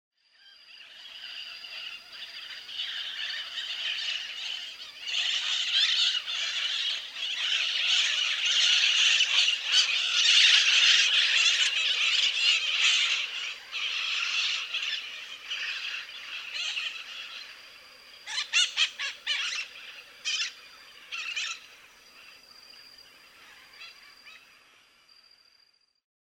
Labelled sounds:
White-eyed Parakeet (Psittacara leucophthalmus)
- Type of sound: call
- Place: Rio Iguazu, Yacutinga Lodge, Andresito, Misiones, Argentina